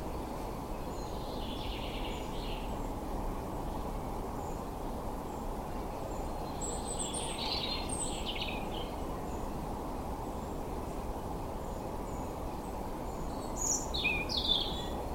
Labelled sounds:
Northern Goshawk (Accipiter gentilis)
- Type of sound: call